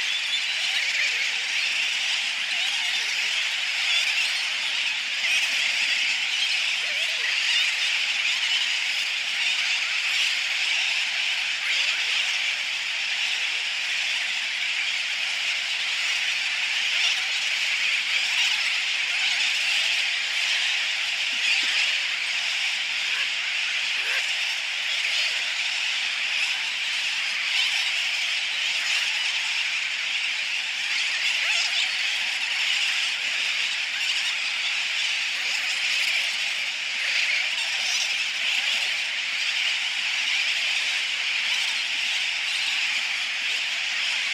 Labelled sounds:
Sooty Tern (Onychoprion fuscatus)
- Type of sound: call